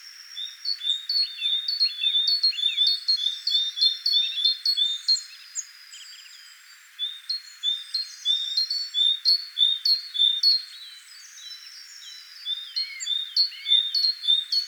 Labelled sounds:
Great Tit (Parus major)
- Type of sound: song
- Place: Falsterbo bird observatory and ringing station, Sweden
- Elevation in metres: 10
- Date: 2019-03-29 05:34